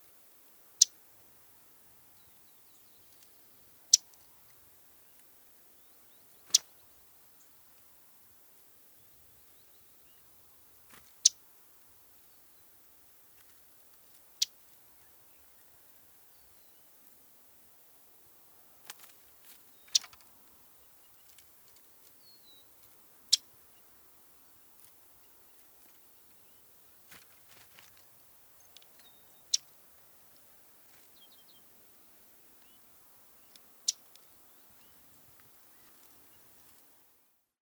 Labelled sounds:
Black-throated Grey Warbler (Setophaga nigrescens)
- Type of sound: call